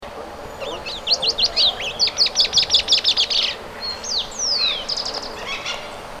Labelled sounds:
Variable Seedeater (Sporophila corvina)
- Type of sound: song
- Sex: male
- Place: Wilson Botanical Garden, Las Cruces, Puntaneras, Costa Rica
- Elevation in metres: 1200
- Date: 2019-07-26 08:30